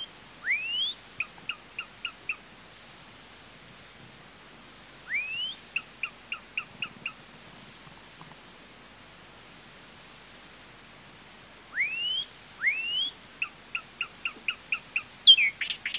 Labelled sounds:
Patagonian Mockingbird (Mimus patagonicus)
- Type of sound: song